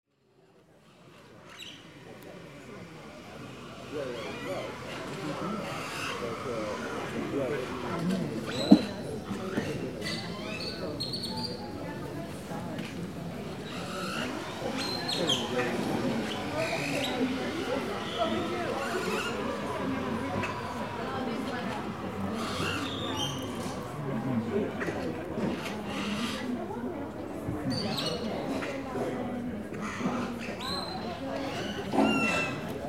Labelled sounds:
Great-tailed Grackle (Quiscalus mexicanus)
- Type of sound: call, song
- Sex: female, male
- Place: La cantera Oriental REPSA CU Mexico DF, Mexico
- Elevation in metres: 2300
- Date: 2018-01-25 12:30
- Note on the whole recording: This was a group of Great-Tailed Grackles calling and singing in the peppercorn trees above at a lunch break during the Minding Animals conference, Universidad Nacional Autónoma de México, Mexico City in January 2018. The birds are also known as Mexican Grackles, Zanate. I cannot be sure both males and females were singing but female song is common in Great-Tailed Grackles (more on female birdsong here femalebirdsong dot org)